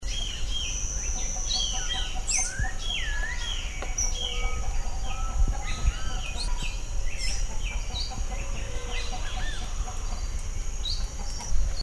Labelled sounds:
Blue-grey Tanager (Thraupis episcopus)
- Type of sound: song
- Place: San Jose de Guaviare - Departamento del Guaviare, Colombia
- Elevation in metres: 50
- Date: 2012-06-28 06:55